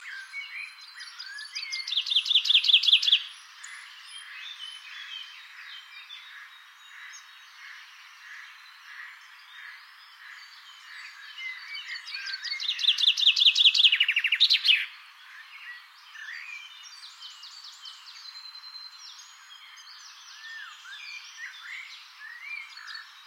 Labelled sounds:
Common Chaffinch (Fringilla coelebs)
- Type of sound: song
- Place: Bern BE, Switzerland
- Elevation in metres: 550
- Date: 2014-04-10 06:30